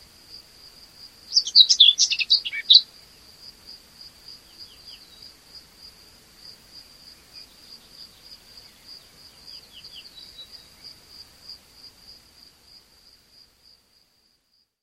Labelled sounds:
Common Whitethroat (Curruca communis)
- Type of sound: song